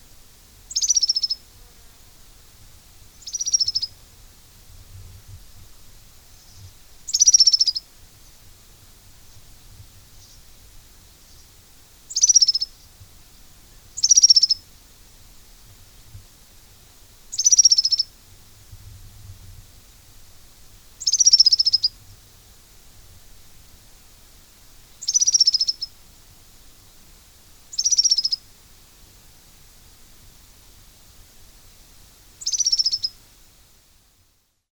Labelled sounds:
European Serin (Serinus serinus)